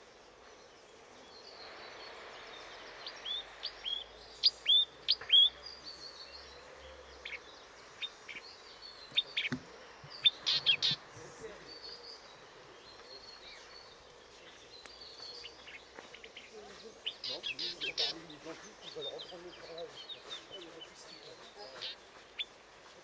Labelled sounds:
Marsh Warbler (Acrocephalus palustris)
- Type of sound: song